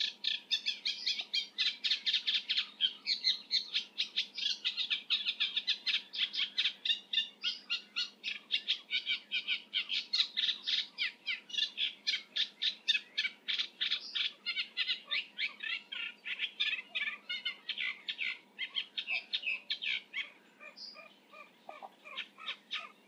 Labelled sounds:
Eurasian Reed Warbler (Acrocephalus scirpaceus)
- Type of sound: song